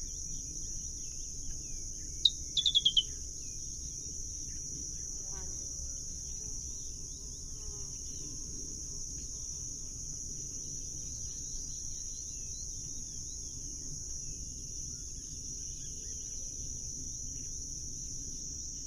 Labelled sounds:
Grey-breasted Crake (Laterallus exilis)
- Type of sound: call